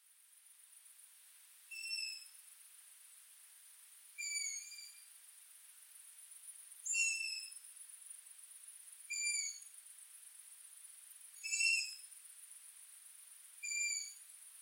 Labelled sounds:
Long-eared Owl (Asio otus)
- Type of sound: begging call
- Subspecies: otus
- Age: juvenile
- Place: Mucelle, Challex, Ain, France
- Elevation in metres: 460
- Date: 2016-07-04 22:30
- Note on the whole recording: 3 or 4 juvs. begging. Wondering what the high-pitched call is that can be heard throughout (most audible at 0:30)